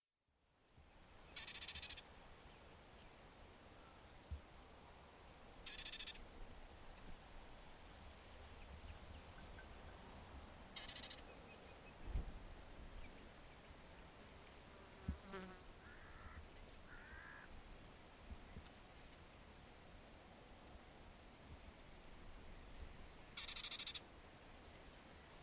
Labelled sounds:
Lesser Whitethroat (Curruca curruca)
- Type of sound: call
- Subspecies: halimodendri
- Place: Balkhash District, Almaty Province, Kazakhstan
- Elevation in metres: 360
- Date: 2017-07-02 07:00